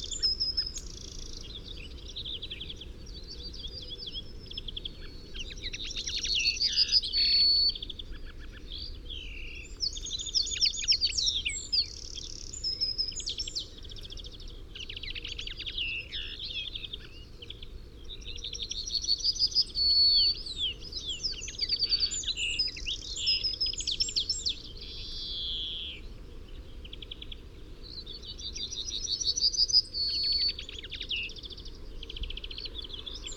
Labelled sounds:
Yellowhammer (Emberiza citrinella)
- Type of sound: song